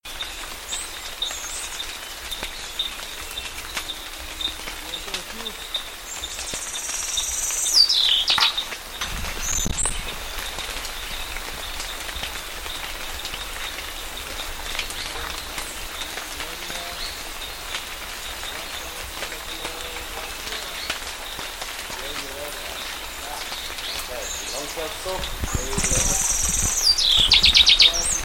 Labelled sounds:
Yellow-breasted Brushfinch (Atlapetes latinuchus)
- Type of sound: song
- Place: Abra Patricia, San Martin, Peru
- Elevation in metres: 1800
- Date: 2014-05-17 07:30